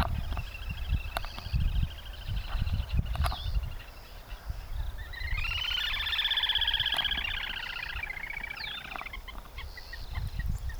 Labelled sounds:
Little Grebe (Tachybaptus ruficollis)
- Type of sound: call